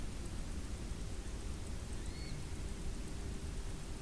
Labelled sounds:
Common Kestrel (Falco tinnunculus)
- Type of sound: call
- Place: Poelhuis Boerderijcamping (near Winterswijk Meddo), Winterswijk, Gelderland, Netherlands
- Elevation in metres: 30
- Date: 2022-05-04 00:32